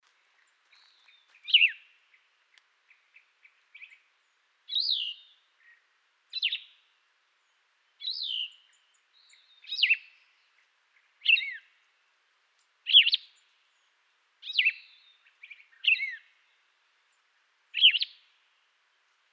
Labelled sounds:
Plumbeous Vireo (Vireo plumbeus)
- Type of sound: song
- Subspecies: plumbeus
- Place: Cave Creek Canyon, Middle Fork, Chiricahua Mountains, Cochise County, Arizona, United States
- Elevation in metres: 1600
- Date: 2015-05-06 08:09